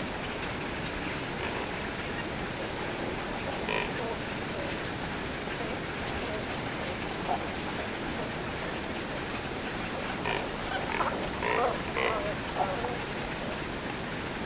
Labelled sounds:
Neotropic Cormorant (Nannopterum brasilianum)
- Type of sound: call